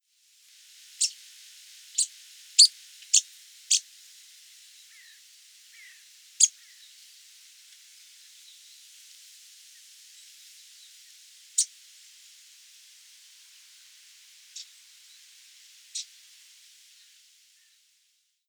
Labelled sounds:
Cetti's Warbler (Cettia cetti)
- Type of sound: alarm call, call
- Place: Castricum, Castricum, Noord-Holland, Netherlands
- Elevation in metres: 0
- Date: 2018-11-17 12:30